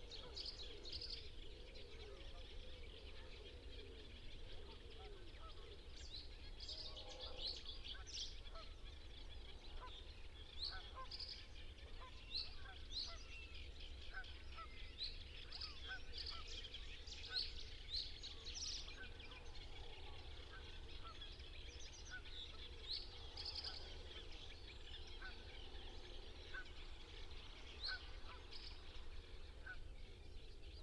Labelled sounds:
Cetti's Warbler (Cettia cetti)
- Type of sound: song